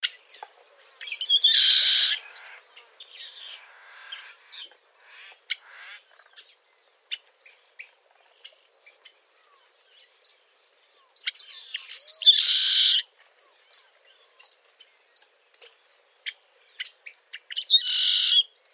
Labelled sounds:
Yellow-hooded Blackbird (Chrysomus icterocephalus)
- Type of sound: call, song
- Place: R’o Yanayacu area near Muyuna lodge, Loreto, Peru
- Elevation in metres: 90
- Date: 2015-05-27 08:00